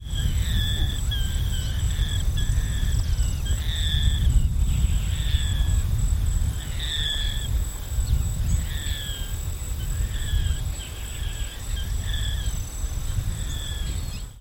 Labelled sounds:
Ocellated Crake (Micropygia schomburgkii)
- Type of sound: song
- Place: La Escalera, Bolívar, Venezuela
- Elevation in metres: 1400
- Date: 2015-02-11 00:00